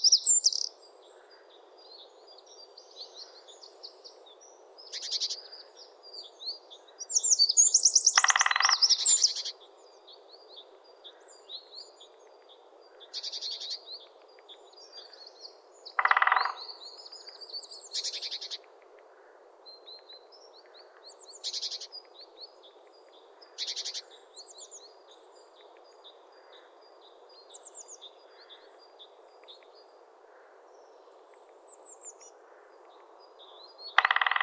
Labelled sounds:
Great Spotted Woodpecker (Dendrocopos major)
- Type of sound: drumming